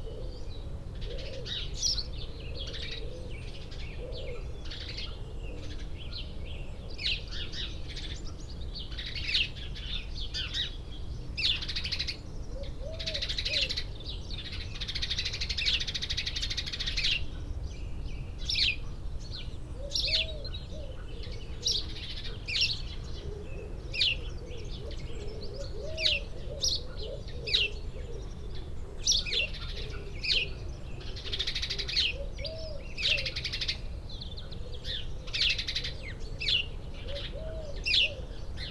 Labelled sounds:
House Sparrow (Passer domesticus)
- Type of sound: call